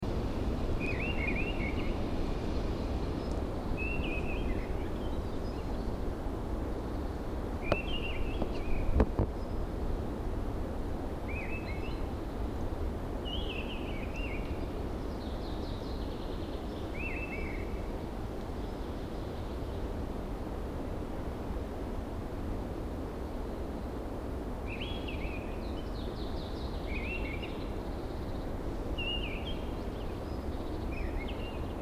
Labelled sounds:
Mistle Thrush (Turdus viscivorus)
- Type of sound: alarm call, song
- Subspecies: viscivorus
- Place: La Teste-de-Buch, Gironde, Aquitaine, France
- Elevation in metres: 20
- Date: 2014-02-24 10:30
- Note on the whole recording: Pine forest at top of sand dune above the ocean. Noise of the waves in background. Song coming from the canopy of pine trees. Alarm call at the extreme end of the recording, a short rattling sound. We saw at this moment a bird flying away, but too quickly for good identification